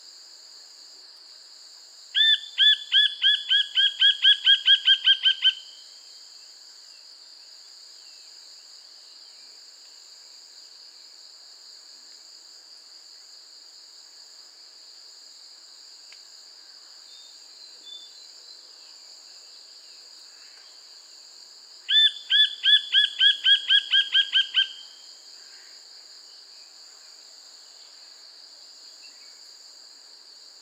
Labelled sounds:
Bay Woodpecker (Blythipicus pyrrhotis)
- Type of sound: song
- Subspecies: sinensis
- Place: Pak Sha O, Sai Kung District, New Territories, Hong Kong, China
- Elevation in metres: 70
- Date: 2019-10-21 06:30